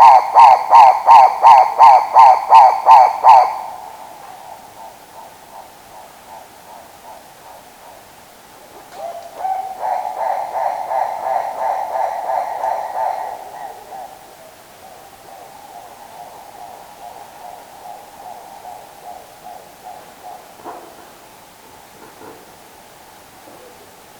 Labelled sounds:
Livingstone's Turaco (Tauraco livingstonii)
- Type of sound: song